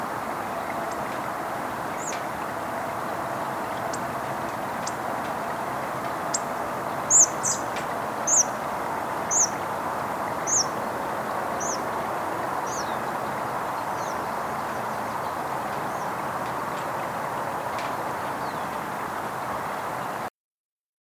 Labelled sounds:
Hawfinch (Coccothraustes coccothraustes)
- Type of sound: flight call
- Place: Hägendorf, Olten, Solothurn, Switzerland
- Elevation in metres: 500
- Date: 2017-10-13 06:23